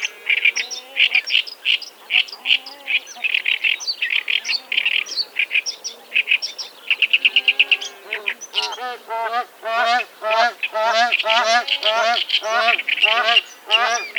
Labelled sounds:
Oriental Reed Warbler (Acrocephalus orientalis)
- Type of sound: song